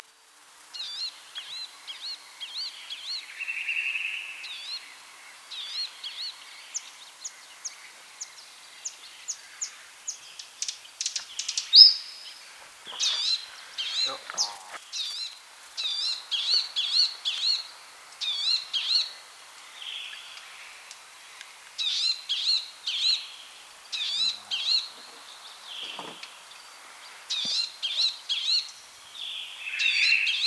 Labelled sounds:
Palestine Sunbird (Cinnyris osea)
- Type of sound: call, song
- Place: Wadi Salvadora, Israel
- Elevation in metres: -140
- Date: 2016-04-10 08:00